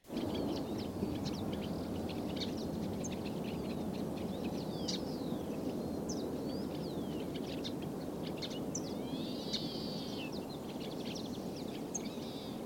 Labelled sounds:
Yellow-hooded Blackbird (Chrysomus icterocephalus)
- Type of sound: call, song
- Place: Cundinamarca, Bogotá D.C., Parque La Florida, Colombia
- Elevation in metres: 2600
- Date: 1994-01-22